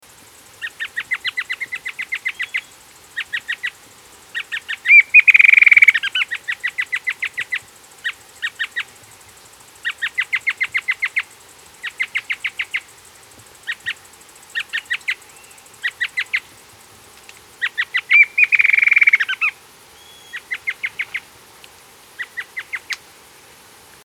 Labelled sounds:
Rufous-margined Antwren (Herpsilochmus rufimarginatus)
- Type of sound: alarm call, song
- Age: adult
- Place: Andaraí, State of Bahia, Brazil
- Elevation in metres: 850
- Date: 2020-02-23 09:30